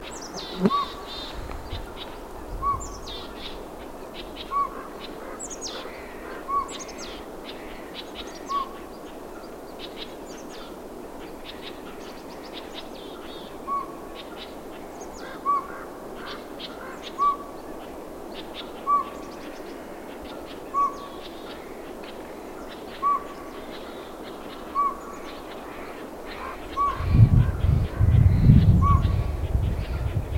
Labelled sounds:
Northern Pygmy Owl (Glaucidium californicum)
- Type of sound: call
- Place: Cloud Burst Summit, San Gabriel Mountains, Los Angeles County, California, United States
- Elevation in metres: 2100
- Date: 2017-08-12 18:30
- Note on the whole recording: Heard on a north-facing slope in an open forest with Jeffrey pine, white fir, sugar pine, scattered canyon live oak, and montane chaparral. Based on the locations of the sounds, I estimate that the bird was recorded at a distance of about 40-60 meters. Equipment: Sony PCM-M10 recorder, Sennheiser ME62 microphone, and a Telinga 22 inch parabola. Edits to the file: trimmed on both ends